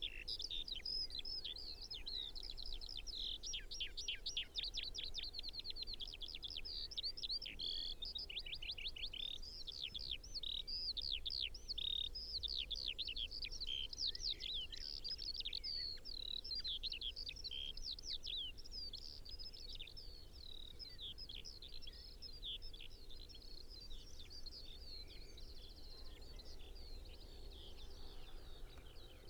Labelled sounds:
Eurasian Skylark (Alauda arvensis)
- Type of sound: song